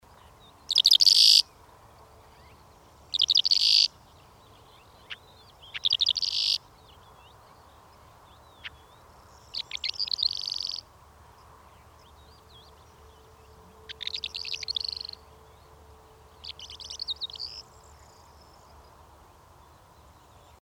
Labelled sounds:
Calandra Lark (Melanocorypha calandra)
- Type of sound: flight call
- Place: Segrià (near Aspa), Lleida, Catalunya, Spain
- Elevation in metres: 260
- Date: 2024-04-06 09:00